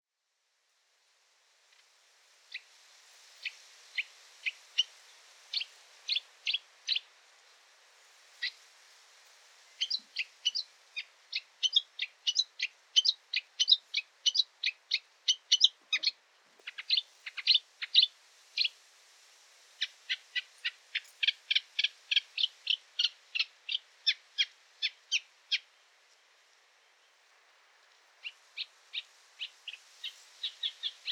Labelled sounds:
Eurasian Reed Warbler (Acrocephalus scirpaceus)
- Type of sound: aberrant, song
- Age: adult
- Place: Arrondissement du Havre (near Saint-Vigor-d'Ymonville), Seine-Maritime, Normandy, around pk16, France
- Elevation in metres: 0
- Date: 2023-06-04 21:46